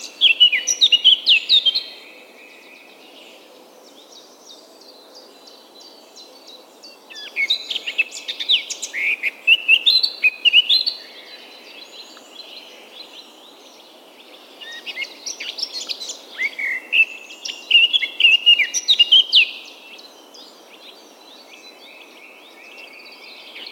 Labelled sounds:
Eurasian Blackcap (Sylvia atricapilla)
- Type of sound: song